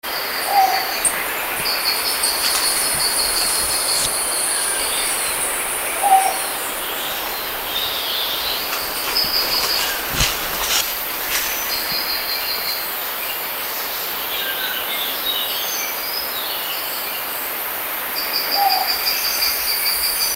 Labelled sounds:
White-browed Owl (Athene superciliaris)
- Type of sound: call
- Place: Chez Arol, Masoala NP, Madagascar
- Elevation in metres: 200
- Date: 2013-12-08 11:30